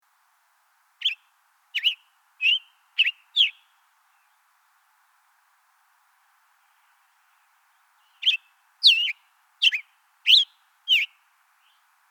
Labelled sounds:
Hepatic Tanager (Piranga hepatica)
- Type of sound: song
- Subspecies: dextra
- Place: Guadalupe Mountains National Park, Culberson Co., Texas, United States
- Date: 2009-05-15 10:30